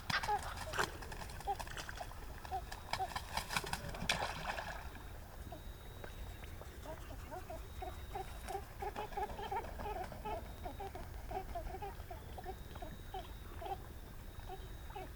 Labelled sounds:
Black-faced Cormorant (Phalacrocorax fuscescens)
- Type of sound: call